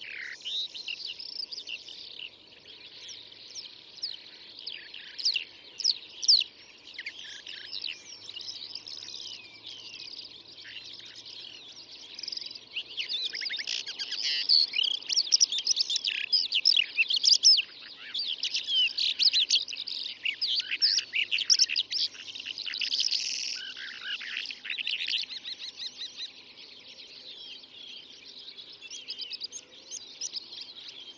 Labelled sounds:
Calandra Lark (Melanocorypha calandra)